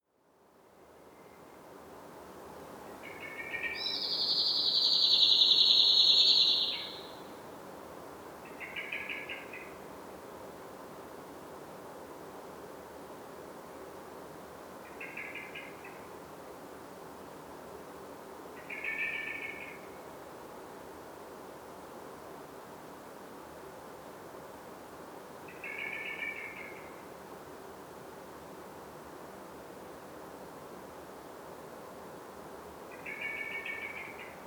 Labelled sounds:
Common Blackbird (Turdus merula)
- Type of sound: alarm call
- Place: Santa Maria, Mato Santo Espírito(near Tavira), Tavira, Faro, Portugal
- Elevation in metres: 30
- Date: 2020-03-19 02:58